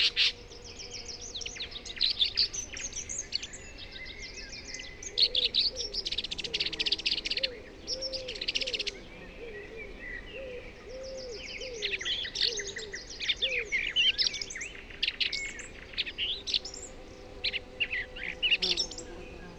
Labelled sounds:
Red-backed Shrike (Lanius collurio)
- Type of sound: song